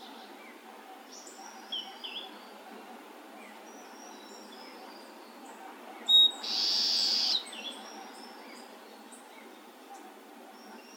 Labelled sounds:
Ochre-rumped Antbird (Drymophila ochropyga)
- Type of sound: song